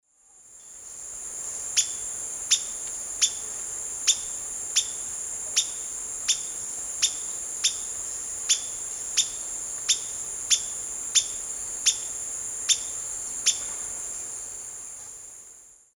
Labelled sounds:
Bronze-tailed Plumeleteer (Chalybura urochrysia)
- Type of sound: alarm call
- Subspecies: urochrysia
- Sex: female
- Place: Esmeraldas: Playa de Oro, village and vicinity, Río Santiago, Ecuador
- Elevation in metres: 130
- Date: 1997-06-10